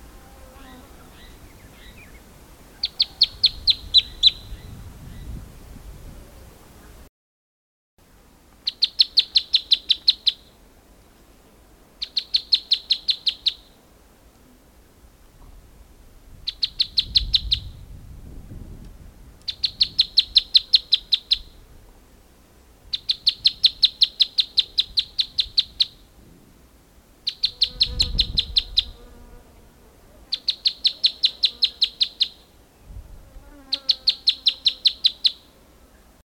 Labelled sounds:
Chaco Earthcreeper (Tarphonomus certhioides)
- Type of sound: song